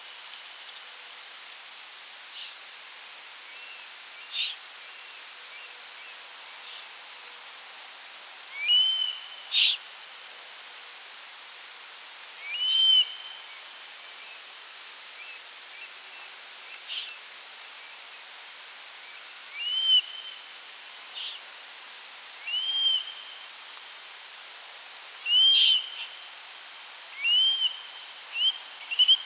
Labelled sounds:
Eurasian Stone-curlew (Burhinus oedicnemus)